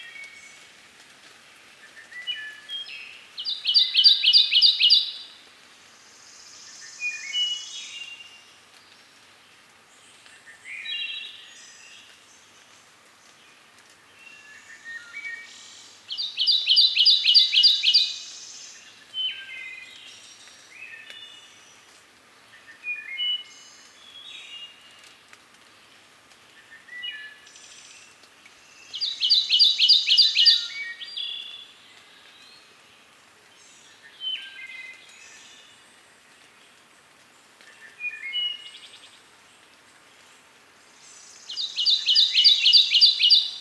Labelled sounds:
Kentucky Warbler (Geothlypis formosa)
- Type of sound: song